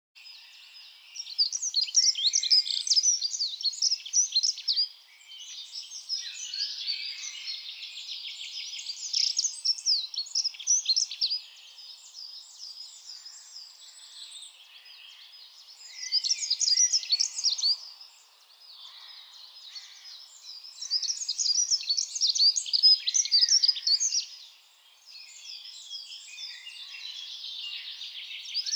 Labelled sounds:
Dunnock (Prunella modularis)
- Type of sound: song
- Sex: male
- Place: Hagenheimer Wald Süd (near Hofstetten), Landsberg, Oberbayern, Bayern, Germany
- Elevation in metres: 700
- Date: 2015-04-21 06:28